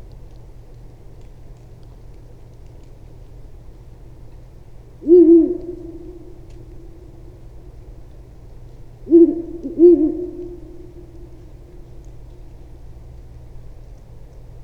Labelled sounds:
Ural Owl (Strix uralensis)
- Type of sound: song